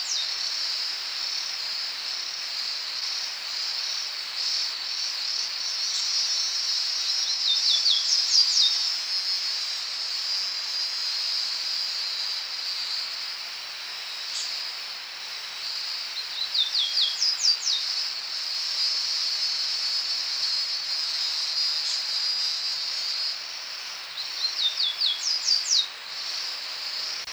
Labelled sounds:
Golden-crowned Warbler (Basileuterus culicivorus)